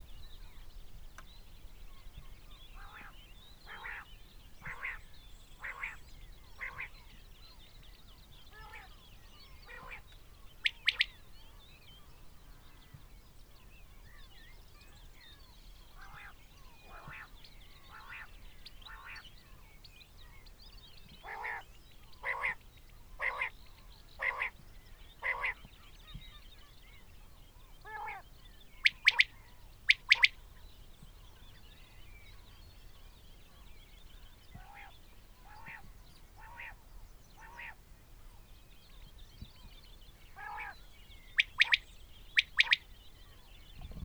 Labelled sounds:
Common Quail (Coturnix coturnix)
- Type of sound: song
- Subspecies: conturbans
- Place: Campos das Doze Ribeiras, Portugal
- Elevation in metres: 170
- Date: 2023-07-17 20:48